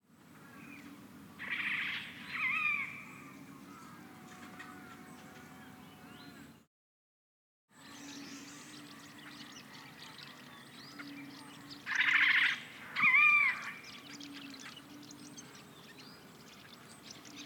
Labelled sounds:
White-browed Babbler (Pomatostomus superciliosus)
- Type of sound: call, dawn song, song
- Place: Ferries McDonald Conservation Park, Murray Bridge, South Australia, Australia
- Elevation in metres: 70
- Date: 2022-03-27 07:00